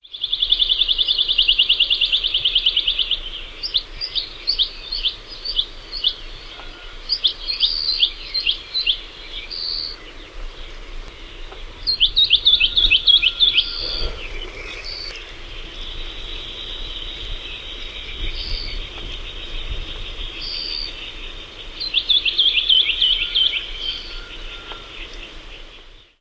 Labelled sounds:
Western Rock Nuthatch (Sitta neumayer)
- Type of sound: song
- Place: Van Hills, Van Merkez, Van Province, Turkey
- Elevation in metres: 2000
- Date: 2007-05-28 07:00